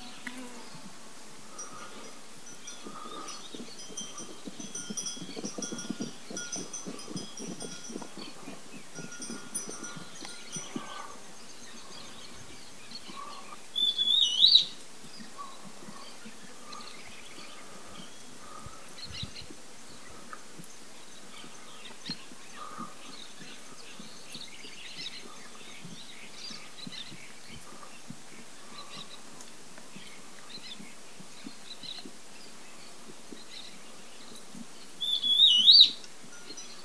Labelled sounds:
Stripe-backed Antbird (Myrmorchilus strigilatus)
- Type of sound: song